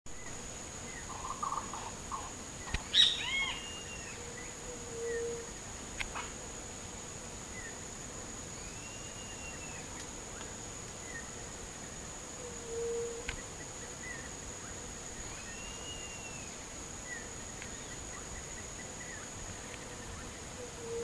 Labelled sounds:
Great Kiskadee (Pitangus sulphuratus)
- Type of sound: song
- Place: Coloso, Sucre, Montes de Maria, Colombia
- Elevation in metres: 300
- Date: 2011-08-08 08:00